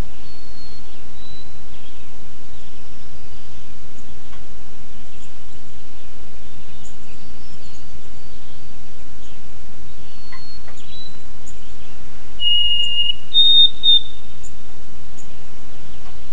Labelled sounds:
White-throated Sparrow (Zonotrichia albicollis)